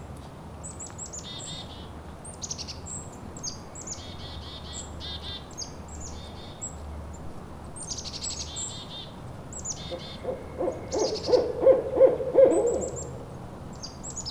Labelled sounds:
Barred Owl (Strix varia)